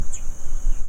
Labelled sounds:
Yellow Bunting (Emberiza sulphurata)
- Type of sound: call
- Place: Pingdong City, Pingtung County, Taiwan
- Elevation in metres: 10
- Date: 2012-11-29 15:00